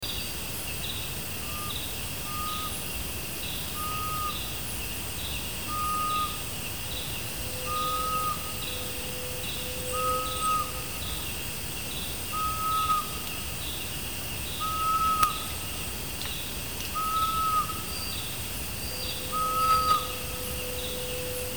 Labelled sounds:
Red-chested Owlet (Glaucidium tephronotum)
- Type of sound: song
- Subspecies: medje
- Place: Zimmerman Plot, Kakamega Forest, Kenya
- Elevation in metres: 1600
- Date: 2017-03-29 21:00